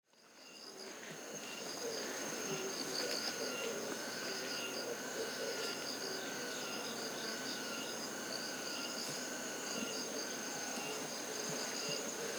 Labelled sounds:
Oriental Turtle Dove (Streptopelia orientalis)
- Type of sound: song
- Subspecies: orientalis
- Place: Haiwan Forest Park, Fengxian, Shanghai, China
- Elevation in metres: 0
- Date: 2022-09-25 13:21